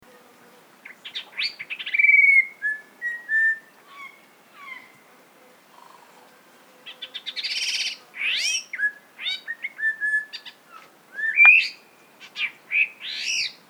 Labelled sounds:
Greater Ground Robin (Amalocichla sclateriana)
- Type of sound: song
- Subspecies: occidentalis
- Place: Papua Barat, nr top of Baliem Valley, Lake Habbema trek, Indonesia
- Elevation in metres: 3300
- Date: 2013-07-22 15:08
- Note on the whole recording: Same bird as XC167174. Almost certainly the same bird as XC167032